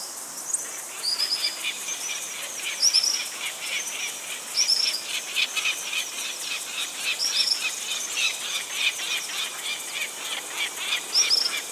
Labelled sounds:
Peregrine Falcon (Falco peregrinus)
- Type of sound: call, flight call
- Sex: female, male
- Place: Campo Mourão, estado do Paraná., Brazil
- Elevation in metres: 500
- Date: 2015-02-21 18:00